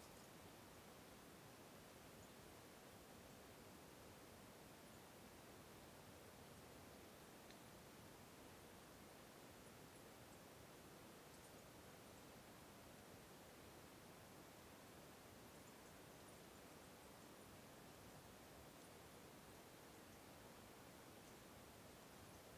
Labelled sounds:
Song Thrush (Turdus philomelos)